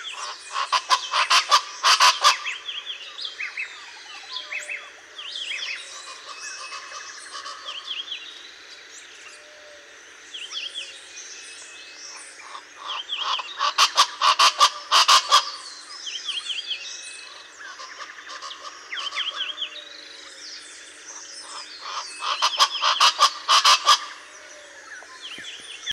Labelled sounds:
Little Chachalaca (Ortalis motmot)
- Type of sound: song